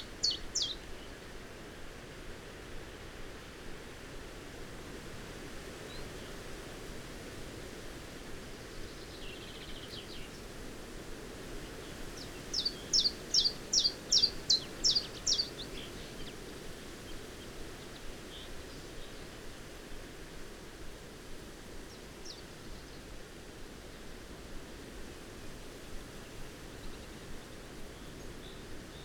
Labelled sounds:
Common Chiffchaff (Phylloscopus collybita)
- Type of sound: song